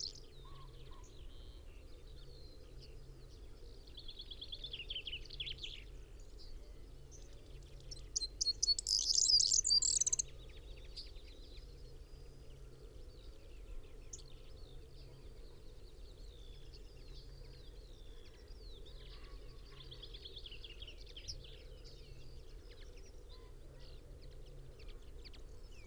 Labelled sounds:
Corn Bunting (Emberiza calandra)
- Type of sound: song